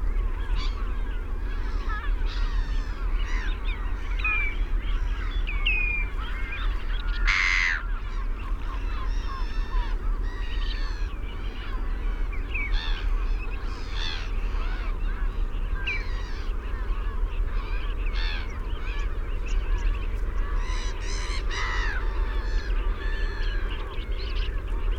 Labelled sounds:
Black-headed Gull (Chroicocephalus ridibundus)
- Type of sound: call